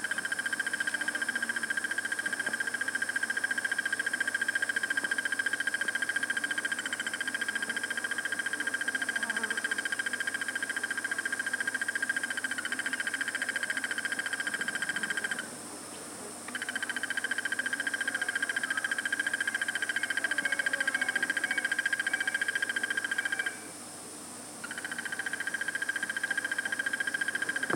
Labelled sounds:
Crested Barbet (Trachyphonus vaillantii)
- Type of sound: song